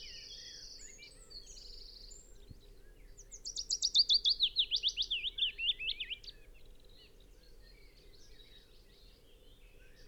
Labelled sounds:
Willow Warbler (Phylloscopus trochilus)
- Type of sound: song